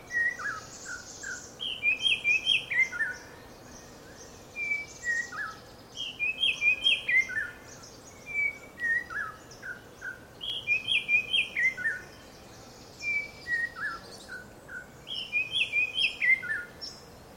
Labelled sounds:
Rüppell's Robin-Chat (Cossypha semirufa)
- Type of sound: song
- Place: Thigiri Forest, Nairobi, Kenya
- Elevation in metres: 1700
- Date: 2013-05-01 11:30